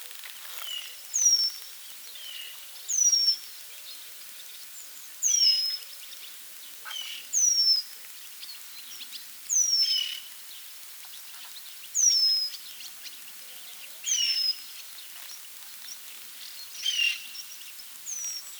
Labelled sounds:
Eurasian Penduline Tit (Remiz pendulinus)
- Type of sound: call
- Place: Gemeinde Breitenbrunn (near Breitenbrunn), Eisenstadt-Umgebung District, Burgenland, Austria
- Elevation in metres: 120
- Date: 2022-08-03 07:25